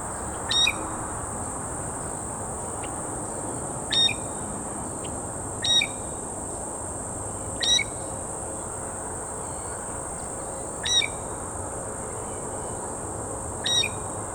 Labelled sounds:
Loggerhead Shrike (Lanius ludovicianus)
- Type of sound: song